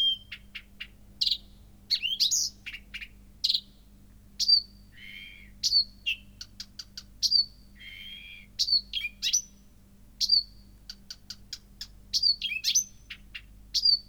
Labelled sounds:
Blyth's Reed Warbler (Acrocephalus dumetorum)